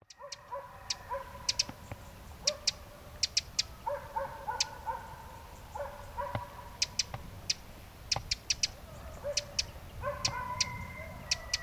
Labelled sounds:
Eurasian Wren (Troglodytes troglodytes)
- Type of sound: call
- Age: adult
- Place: Baix Llobregat (near Sant Boi de Llobregat), Barcelona, Catalunya, Spain
- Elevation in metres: 70
- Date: 2021-01-23 08:00
- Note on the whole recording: Grabado en zona mixta bosque con zonas de cultivos. Grabado con una Olympus Ls-p4 sin micrófono externo ni parábola